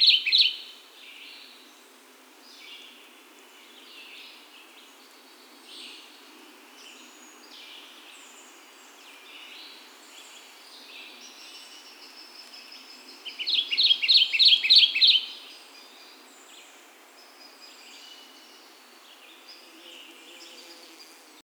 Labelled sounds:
Kentucky Warbler (Geothlypis formosa)
- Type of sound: song